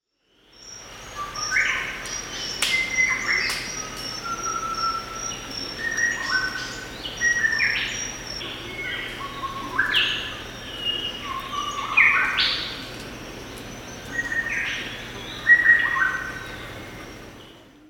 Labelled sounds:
Rufous Shrikethrush (Colluricincla rufogaster)
- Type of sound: song
- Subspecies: griseata
- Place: Daintree National Park (near Kimberley), Queensland, Australia
- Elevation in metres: 160
- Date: 2013-11-02 08:00
- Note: Multiple individuals singing short soft phrases